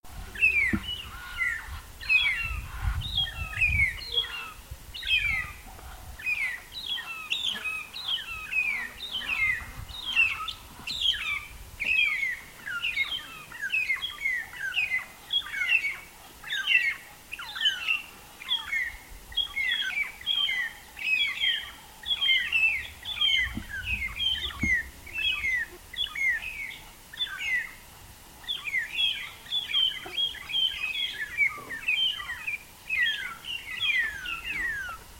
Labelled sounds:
Magpie Shrike (Urolestes melanoleucus)
- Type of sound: call
- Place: Borakalalo, North West, South Africa
- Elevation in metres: 1000
- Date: 2015-09-18 12:30
- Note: A group of birds sitting on trees near a large dam in early spring in very dry vegetation